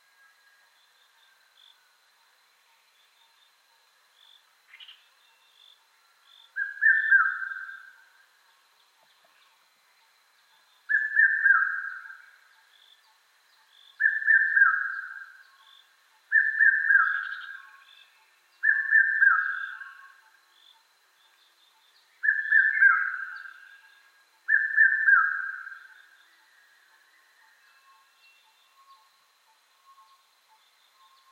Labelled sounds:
Red-chested Cuckoo (Cuculus solitarius)
- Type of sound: song